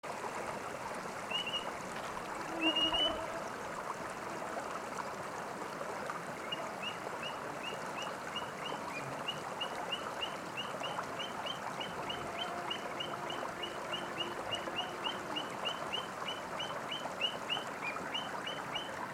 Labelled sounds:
Grey-tailed Tattler (Tringa brevipes)
- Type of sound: alarm call
- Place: Momskiy Natsional'nyy Ulus, Sakha Republic, Russian Federation
- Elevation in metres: 1200
- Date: 2021-06-26 08:00